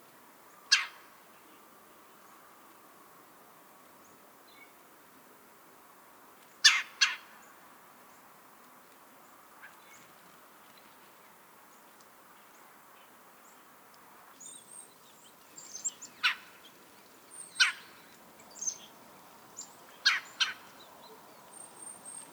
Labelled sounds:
Red-bellied Woodpecker (Melanerpes carolinus)
- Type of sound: call